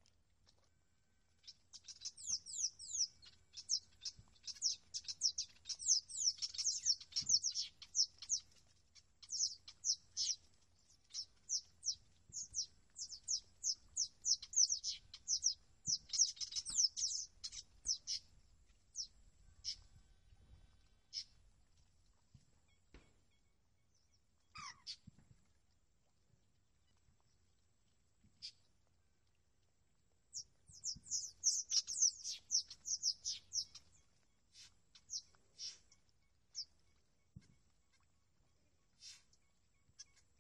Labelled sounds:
Black-headed Weaver (Ploceus melanocephalus)